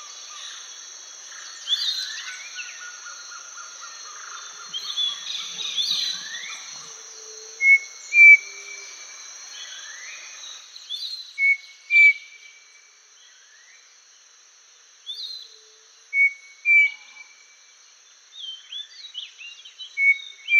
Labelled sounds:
Gartered Trogon (Trogon caligatus)
- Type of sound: song